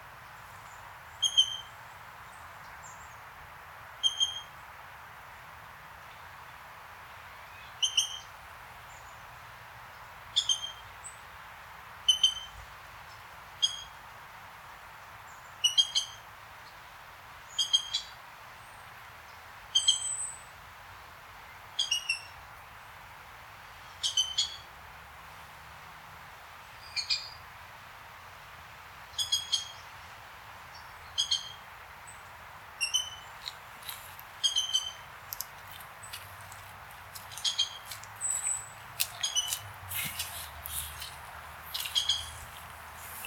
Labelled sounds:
Virginia Rail (Rallus limicola)
- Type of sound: call